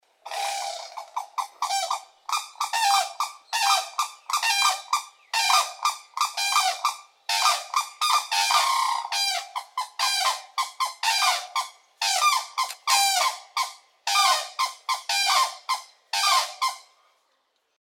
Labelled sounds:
White-naped Crane (Antigone vipio)
- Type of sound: call
- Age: adult
- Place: Shanghai Zoo, Shanghai Shi, China
- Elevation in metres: 10
- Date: 2020-12-01 16:09
- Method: in net
- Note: two crances calling together